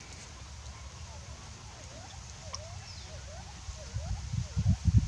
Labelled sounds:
Australian Crake (Porzana fluminea)
- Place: Campbell Swamp, Australia
- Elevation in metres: 110
- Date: 2020-08-01 07:18